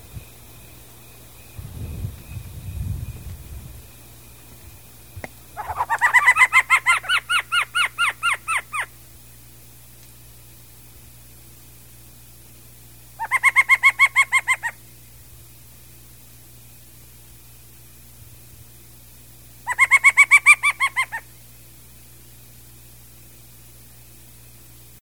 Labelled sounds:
Koepcke's Screech Owl (Megascops koepckeae)
- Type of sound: song